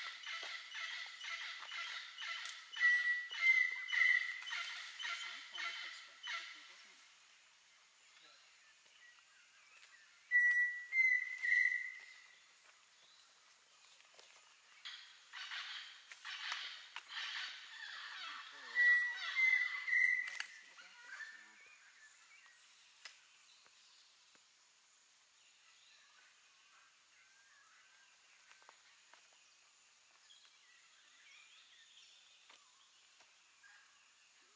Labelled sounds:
Pheasant Cuckoo (Dromococcyx phasianellus)
- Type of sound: song